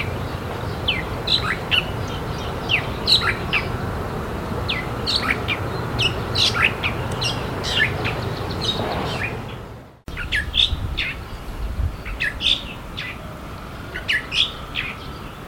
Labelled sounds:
San Cristobal Mockingbird (Mimus melanotis)
- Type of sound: song